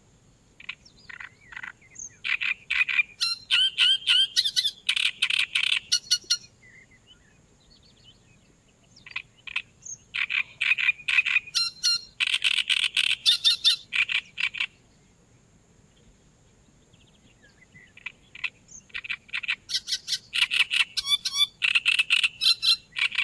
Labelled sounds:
Great Reed Warbler (Acrocephalus arundinaceus)
- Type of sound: song